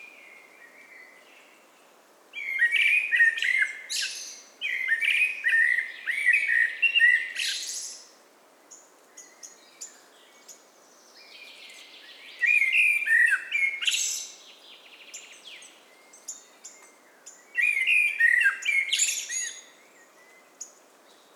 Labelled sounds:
Common Blackbird (Turdus merula)
- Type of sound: song